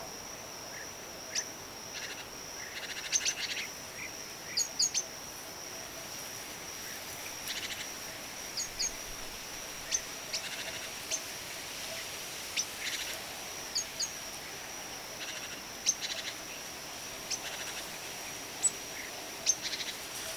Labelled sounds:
Great Tit (Parus major)
- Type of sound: song